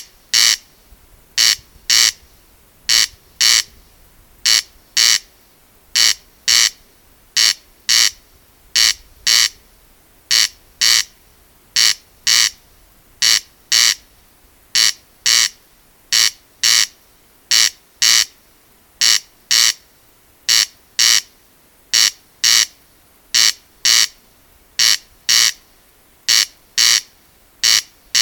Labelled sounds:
Corn Crake (Crex crex)
- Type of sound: song